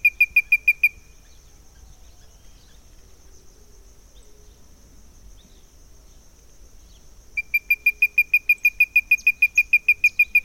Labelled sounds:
Olive-crowned Crescentchest (Melanopareia maximiliani)
- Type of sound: song